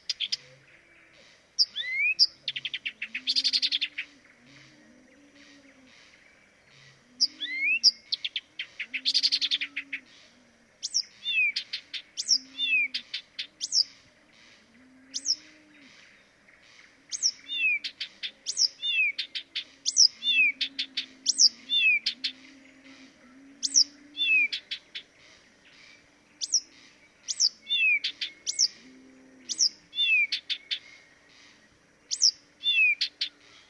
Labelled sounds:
Blyth's Reed Warbler (Acrocephalus dumetorum)
- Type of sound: song